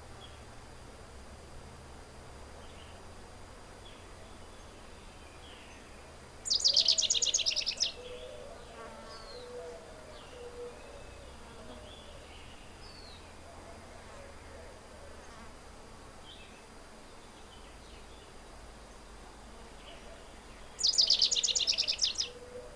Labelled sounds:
Rufous-crowned Sparrow (Aimophila ruficeps)
- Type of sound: song